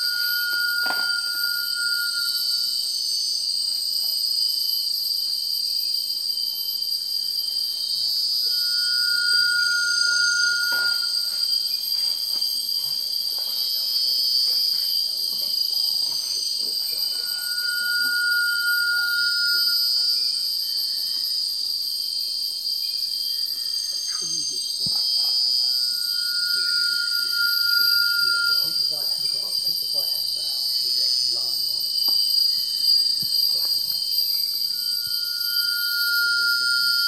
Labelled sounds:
Rail-babbler (Eupetes macrocerus)
- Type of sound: song